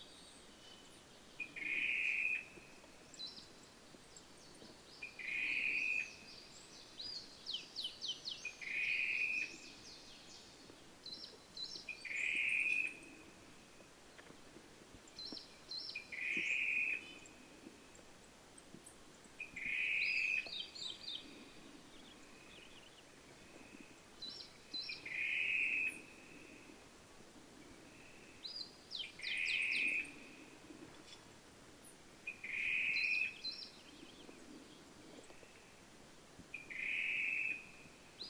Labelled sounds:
Panao Antpitta (Grallaria oneilli)
- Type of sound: song?